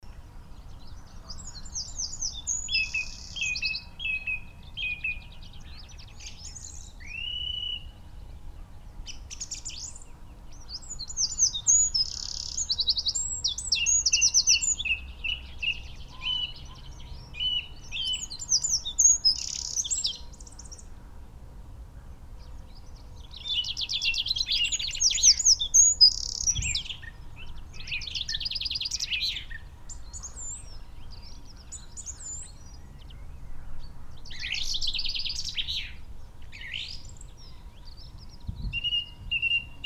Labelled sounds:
Eurasian Wren (Troglodytes troglodytes)
- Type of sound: song
- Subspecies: troglodytes
- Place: Ryedale District (near Helperthorpe), North Yorkshire, England, United Kingdom
- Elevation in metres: 80
- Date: 2020-03-20 06:03